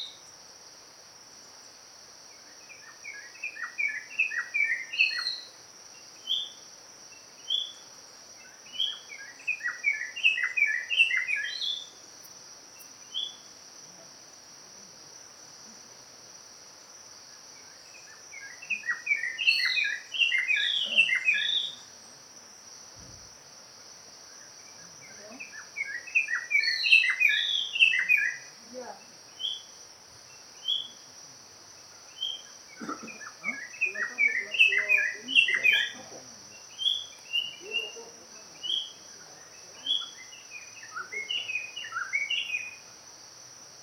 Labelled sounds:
Rüppell's Robin-Chat (Cossypha semirufa)
- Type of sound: song